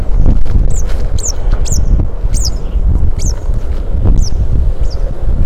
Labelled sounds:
Eastern Yellow Wagtail (Motacilla tschutschensis)
- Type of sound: flight call
- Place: Gotland, Gotlands län, Sweden
- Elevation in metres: 20
- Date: 2019-10-24 10:30